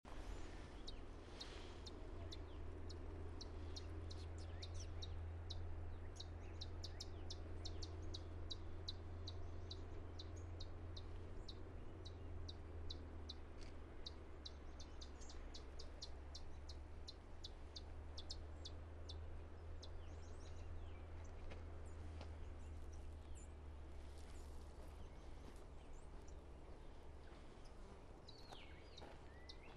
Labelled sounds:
Rusty-bellied Brushfinch (Atlapetes nationi)
- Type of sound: call
- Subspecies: nationi
- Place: Huarochirí, Departamento de Lima, Peru
- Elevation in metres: 3900
- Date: 2016-07-31 14:00